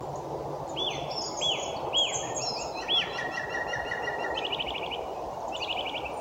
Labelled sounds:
European Green Woodpecker (Picus viridis)
- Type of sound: song
- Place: Kupina, Velika Kopanica, Općina Oprisavci, Brod-Posavina County, Croatia
- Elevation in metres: 90
- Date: 2022-03-04 16:00